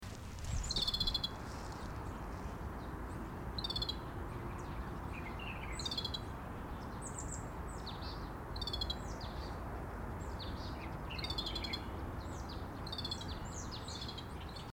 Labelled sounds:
Grey-capped Greenfinch (Chloris sinica)
- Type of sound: call
- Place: Beijing, Yuanmingyuan Park, China
- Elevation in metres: 50
- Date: 2022-05-28 07:30